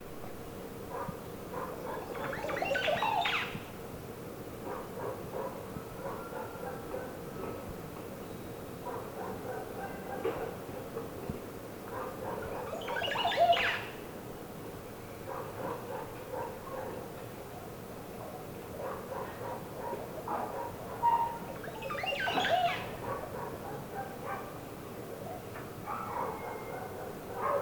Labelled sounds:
Montezuma Oropendola (Psarocolius montezuma)
- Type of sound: song
- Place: Xalapa Enríquez, Xalapa, Veracruz, Mexico
- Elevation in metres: 1400
- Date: 2016-02-05 17:20
- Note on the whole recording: Periruban area. Code: XALAPA2552Psarocolius_montezuma